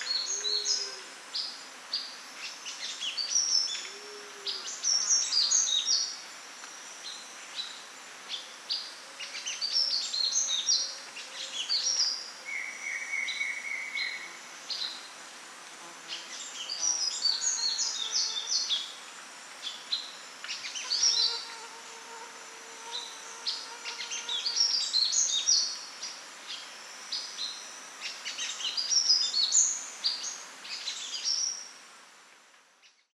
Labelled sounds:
Black Sunbird (Leptocoma aspasia)